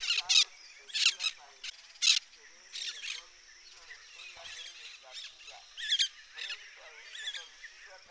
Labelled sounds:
Orange-fronted Parakeet (Eupsittula canicularis)
- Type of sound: call
- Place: Benito Juarez Park (near San Pedro Huamelula), San Pedro Huamelula, Oaxaca, Mexico
- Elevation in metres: 80
- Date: 2013-07-31 14:31